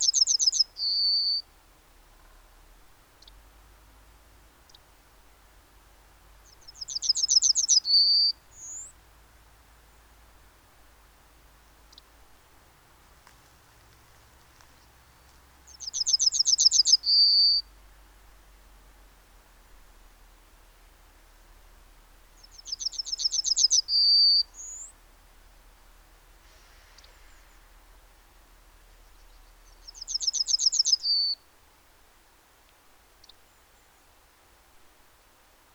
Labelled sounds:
Yellowhammer (Emberiza citrinella)